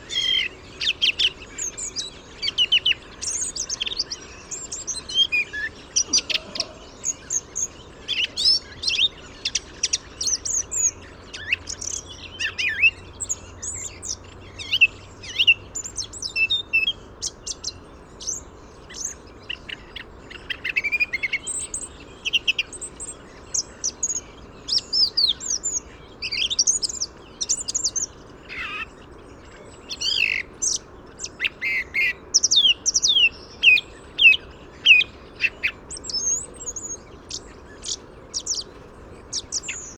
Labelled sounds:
Song Thrush (Turdus philomelos)
- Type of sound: song